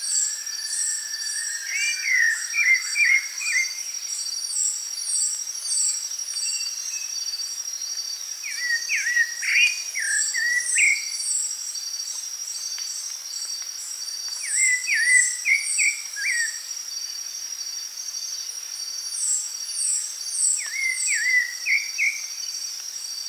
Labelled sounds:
Pale-breasted Thrush (Turdus leucomelas)
- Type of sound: song